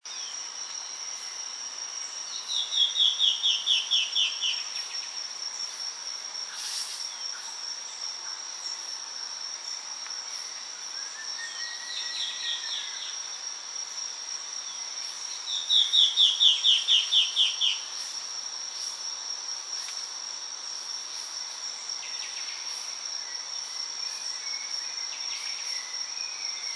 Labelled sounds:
Star-throated Antwren (Rhopias gularis)
- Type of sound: song
- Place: RPPN Serra Bonita, Camacan, BA, Brazil
- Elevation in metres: 650
- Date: 2010-02-06 08:26